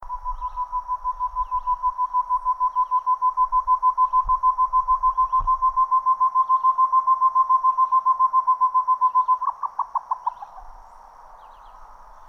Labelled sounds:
Short-tailed Antthrush (Chamaeza campanisona)
- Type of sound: song
- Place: Salseiro, Vidal Ramos, Santa Catarina, Brazil
- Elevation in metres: 450
- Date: 2010-12-20